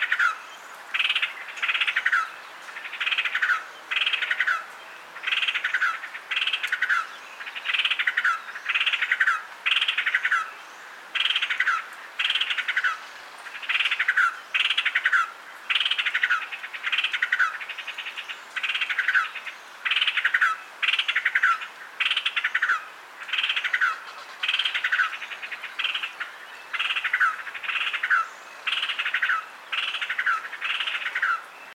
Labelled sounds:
Little Greenbul (Eurillas virens)